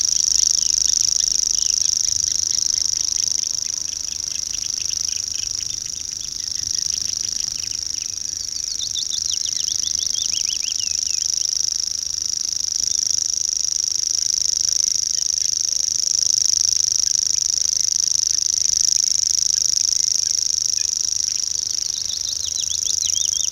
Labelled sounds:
Common Grasshopper Warbler (Locustella naevia)
- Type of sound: song